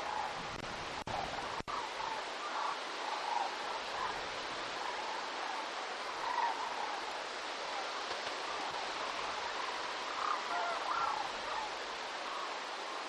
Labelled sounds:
Sandhill Crane (Antigone canadensis)
- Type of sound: call